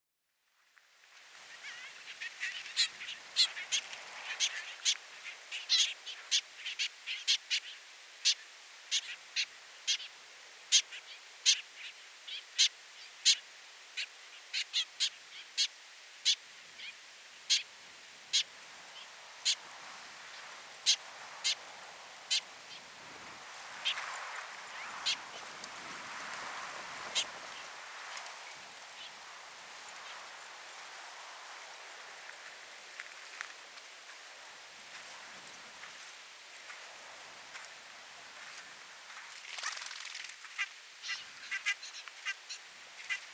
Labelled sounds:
Trumpeter Finch (Bucanetes githagineus)
- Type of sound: call
- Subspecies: zedlitzi
- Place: Erfoud, Morocco
- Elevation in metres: 730
- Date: 2014-03-10 14:00